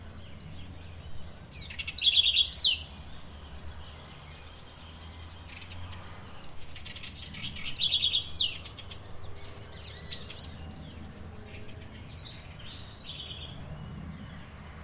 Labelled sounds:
House Wren (Troglodytes aedon)
- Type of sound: song
- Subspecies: musculus
- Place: Pomerode, Pomerode, Santa Catarina, Brazil
- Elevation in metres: 80
- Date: 2018-07-27 06:30